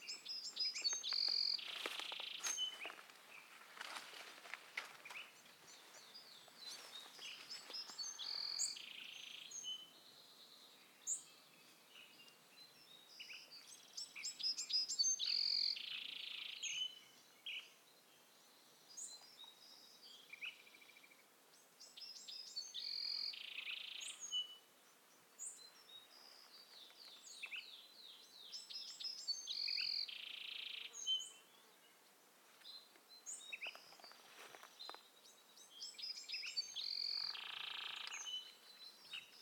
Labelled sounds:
Bewick's Wren (Thryomanes bewickii)
- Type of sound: song